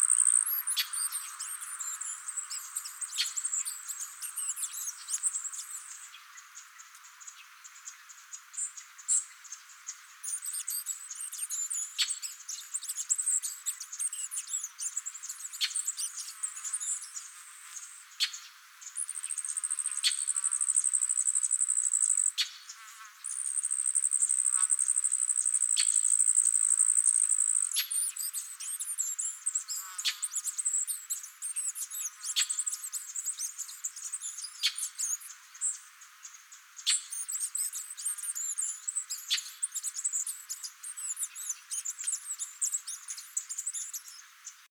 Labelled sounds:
Bee Hummingbird (Mellisuga helenae)